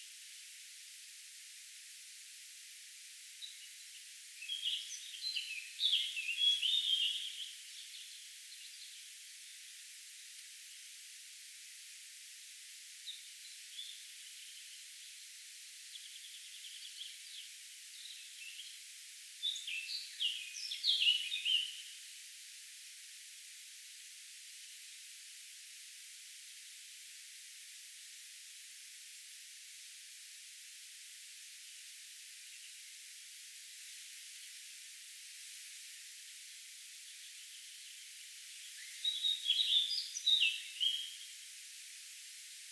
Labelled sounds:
Eurasian Blackcap (Sylvia atricapilla)
- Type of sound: song